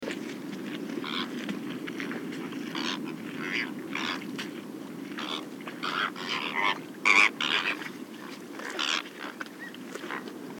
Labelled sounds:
Greater Flamingo (Phoenicopterus roseus)
- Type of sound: call
- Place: Khawr Rawi, Oman
- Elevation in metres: 0
- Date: 2010-01-31 09:55
- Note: Birds seen. Not sure if location as given is correct, name is though